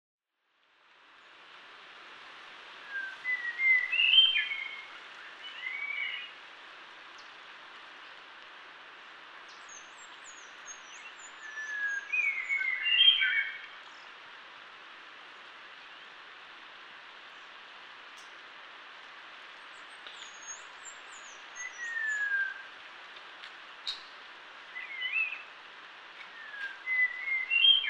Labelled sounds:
Miombo Rock Thrush (Monticola angolensis)
- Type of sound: song
- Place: Escarpment road, Northern Province, Zambia
- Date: 2016-09-15 09:30